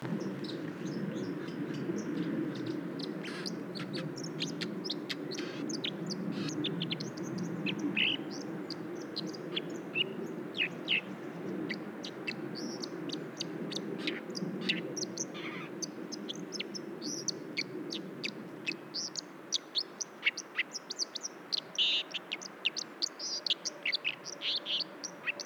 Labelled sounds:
White-throated Dipper (Cinclus cinclus)
- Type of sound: song
- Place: Obergoms VS, Goms, Wallis, Switzerland
- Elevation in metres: 1300
- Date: 2016-02-09 09:53
- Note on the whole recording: same bird as XC303351 same bird as XC303353